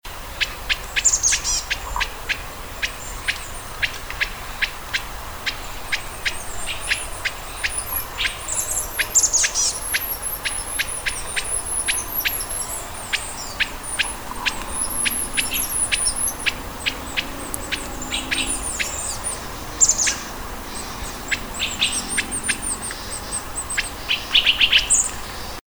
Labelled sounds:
Chestnut-backed Chickadee (Poecile rufescens)
- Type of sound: call
- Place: Rocky Point Bird Observatory, Metchosin, Vancouver Island, BC, Canada
- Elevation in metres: 10
- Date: 2012-08-16 09:57
- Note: includes whistled calls. BEWR prominent in foreground. Recorded on a Marantz PMD661 recorder using a Sennheiser ME66 microphone